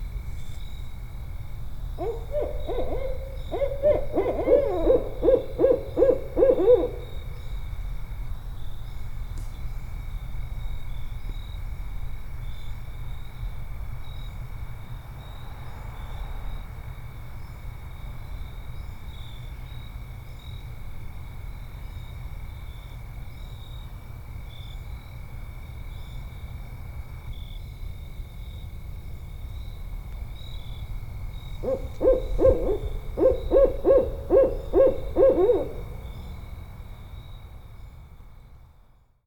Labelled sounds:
Great Horned Owl (Bubo virginianus)
- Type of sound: call